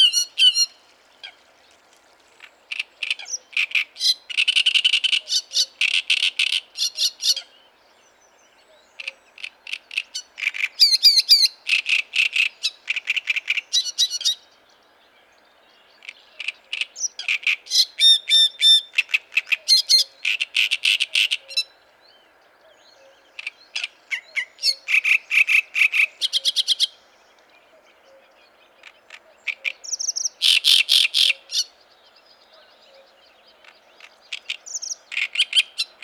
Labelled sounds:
Great Reed Warbler (Acrocephalus arundinaceus)
- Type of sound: song